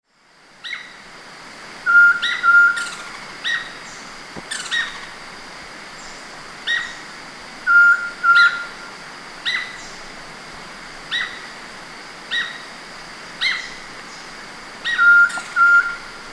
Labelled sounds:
East Brazilian Pygmy Owl (Glaucidium minutissimum)
- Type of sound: canto
- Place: RPPN Serra Bonita, Camacan-BA, Bahia, Brazil
- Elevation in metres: 900
- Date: 2017-06-24 12:20
- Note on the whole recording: habitat:Mata Atlântica - altitude; recorder:Sony PCM-M10; microphone:Sennheiser ME-066; volume setting:7.; weather:Nublado